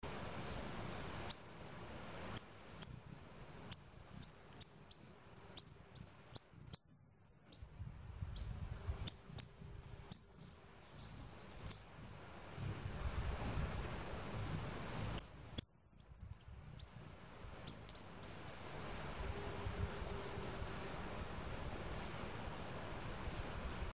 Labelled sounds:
Rainbow Starfrontlet (Coeligena iris)
- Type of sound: alarm call, call
- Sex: female
- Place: Azuay: Laguna Llaviuco, Cajas plateau, Ecuador
- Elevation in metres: 3100
- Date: 2018-11-18 11:00